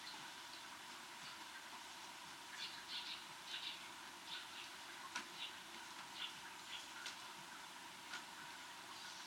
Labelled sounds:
Eurasian Nuthatch (Sitta europaea)
- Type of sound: alarm call, call
- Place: Edsgatan, Karlstad, Värmlands län, Sweden
- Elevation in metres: 60
- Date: 2020-10-11 06:00